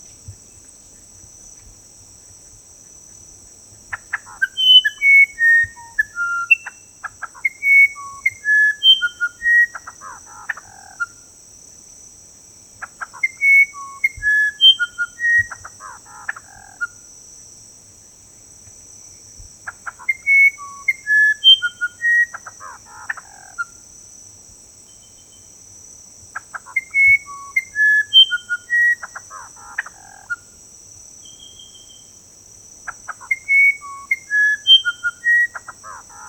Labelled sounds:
Musician Wren (Cyphorhinus arada)
- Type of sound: song
- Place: Presidente Figueiredo, Amazonas, Brazil
- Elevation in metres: 100
- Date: 2018-04-07 09:00